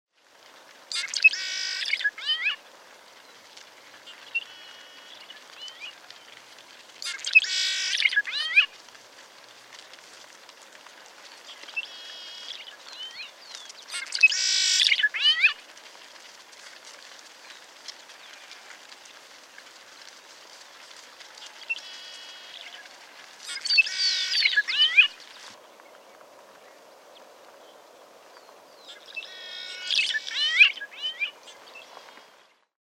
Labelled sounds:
Mourning Sierra Finch (Rhopospina fruticeti)
- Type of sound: song
- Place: Sierra Baguales, XII Regiòn, Chile
- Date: 2018-12-14 08:00